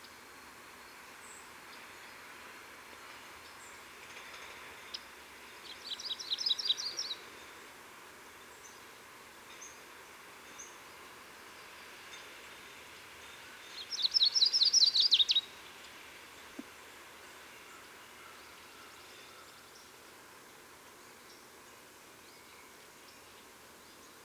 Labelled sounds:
Myrtle Warbler (Setophaga coronata)